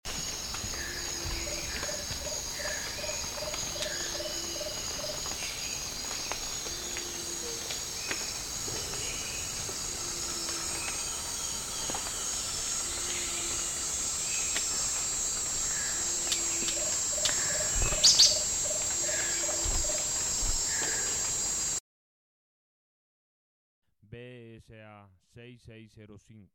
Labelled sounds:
Lemon-throated Barbet (Eubucco richardsoni)
- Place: PNN Chiribiquete, cunaré- Amú, Colombia
- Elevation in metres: 350
- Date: 2001-01-02